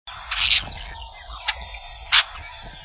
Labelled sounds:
Screaming Cowbird (Molothrus rufoaxillaris)
- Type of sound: call, calls (screams)
- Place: Estancia Golondrina, Presidente Hayes, Paraguay
- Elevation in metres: 40
- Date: 2001-11-25 10:00